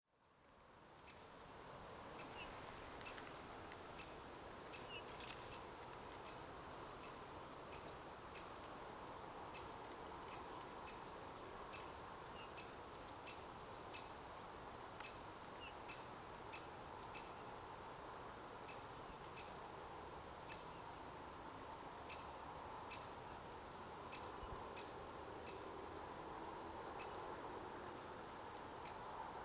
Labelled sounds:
Eurasian Bullfinch (Pyrrhula pyrrhula)
- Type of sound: call
- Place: Naturpark Stromberg-Heuchelberg, Baden-Württemberg, Germany
- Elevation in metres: 380
- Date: 2015-10-24
- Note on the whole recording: Cut 2 of 4. Several Bullfinches in mixed forest